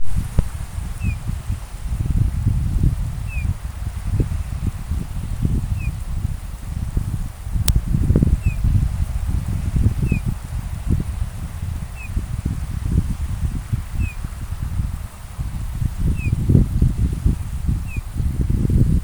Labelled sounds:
Eurasian Bullfinch (Pyrrhula pyrrhula)
- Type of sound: call
- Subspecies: pyrrhula
- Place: Skaw, Shetland Islands, Scotland, United Kingdom
- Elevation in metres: 10
- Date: 2023-10-23 12:30